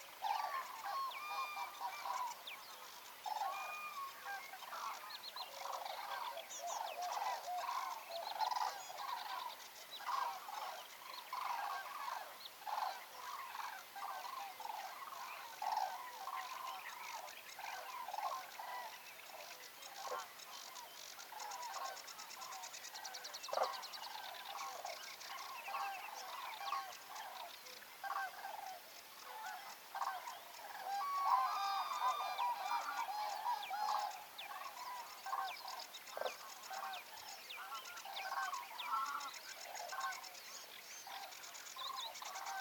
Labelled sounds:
Common Crane (Grus grus)